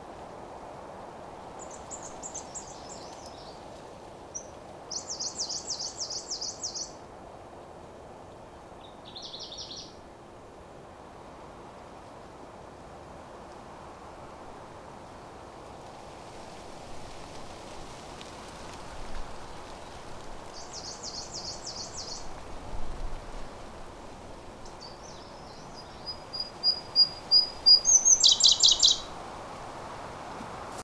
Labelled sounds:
Indian Blue Robin (Larvivora brunnea)
- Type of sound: song